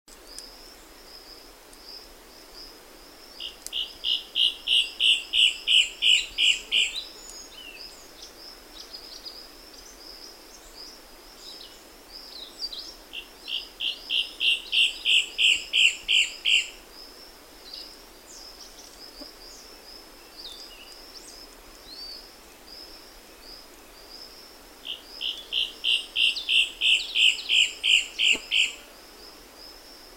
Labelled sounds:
Black-billed Scythebill (Campylorhamphus falcularius)
- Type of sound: song
- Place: Salseiro, Vidal Ramos, Santa Catarina, Brazil
- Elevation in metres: 440
- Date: 2009-10-30